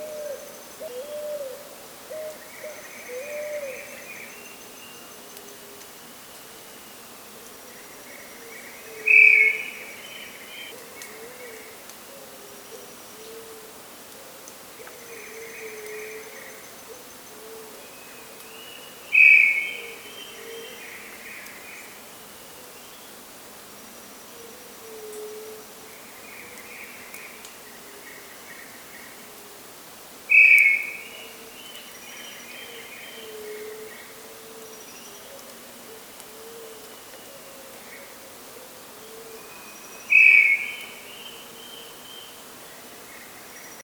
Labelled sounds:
Brown Tinamou (Crypturellus obsoletus)
- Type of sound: call